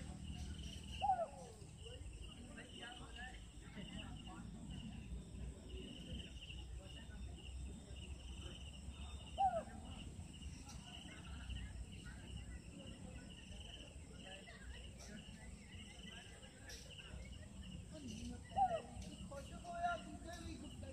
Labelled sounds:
Collared Scops Owl (Otus lettia)
- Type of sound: call